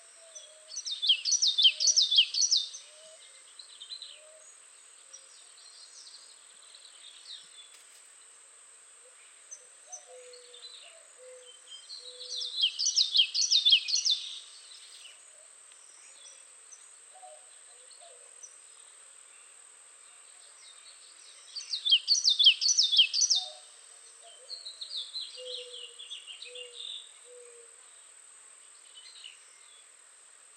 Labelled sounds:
Common Yellowthroat (Geothlypis trichas)
- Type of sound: song